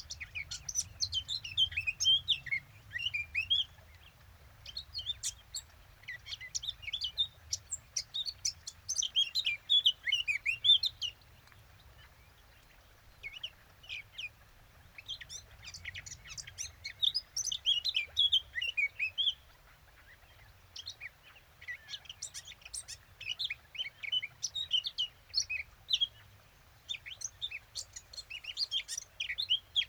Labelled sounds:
Eurasian Blackcap (Sylvia atricapilla)
- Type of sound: song